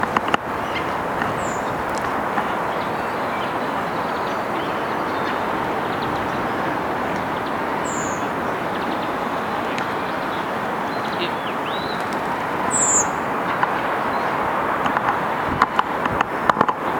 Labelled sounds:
Redwing (Turdus iliacus)
- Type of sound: call, flight call
- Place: Cork, Cork City, County Cork, Ireland
- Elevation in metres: 0
- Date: 2018-03-04 14:30
- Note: Typical 'tseep' calls given in flight, also some 'tok' chacking calls heard